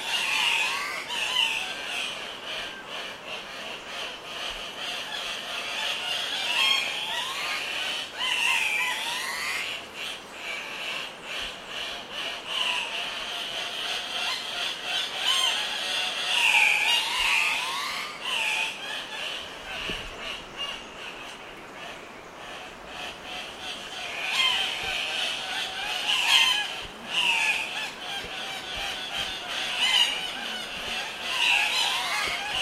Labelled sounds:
Andean Cock-of-the-rock (Rupicola peruvianus)
- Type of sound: call